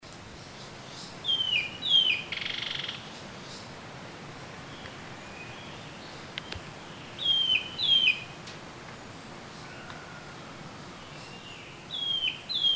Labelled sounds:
Eastern Woodhaunter (Automolus subulatus)
- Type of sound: song
- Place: Zamora-Chinchipe: above 'Cabañas Yankuam' 2 km S Las Orchideas, Nangaritza Valley, Ecuador
- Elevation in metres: 982
- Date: 2010-08-07 05:45